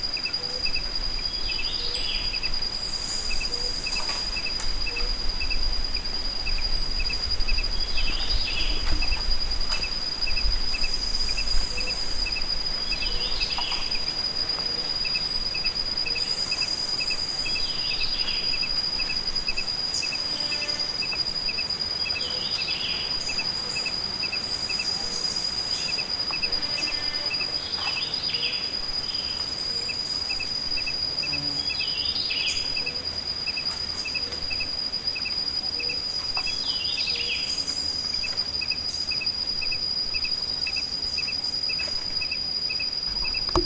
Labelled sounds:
Speckle-breasted Wren (Pheugopedius sclateri)
- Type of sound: song
- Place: Guaduas, Cundinamarca, Colombia
- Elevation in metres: 1400
- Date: 2017-02-13 07:00
- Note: Almost sure same individuals of a pair as XC365945 because recording was done very close (8 meters)